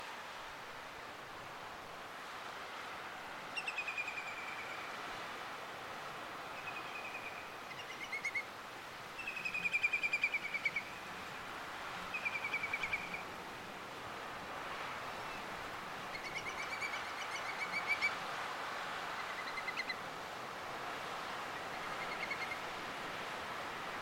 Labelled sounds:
Eurasian Whimbrel (Numenius phaeopus)
- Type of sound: call
- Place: Great Britain, Highland Council, Scotland, United Kingdom
- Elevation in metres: 10
- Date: 2022-05-12 21:00